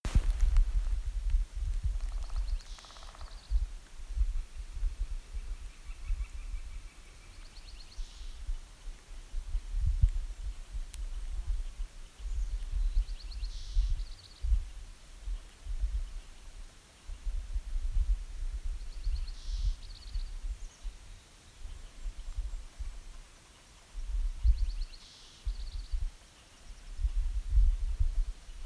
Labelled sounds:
Spotted Towhee (Pipilo maculatus)
- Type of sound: song
- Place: Nordic Ski Trails, Pajarito Ski area, Los Alamos, NM, United States
- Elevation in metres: 2900
- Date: 2020-04-11 10:00
- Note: Three part song beginning with rapid trill followed by very buzzy second part, with or without four note ending